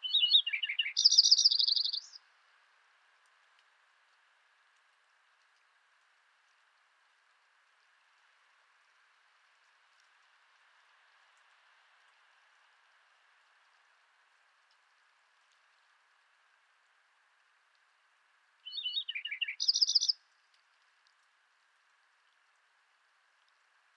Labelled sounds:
Lincoln's Sparrow (Melospiza lincolnii)
- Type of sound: song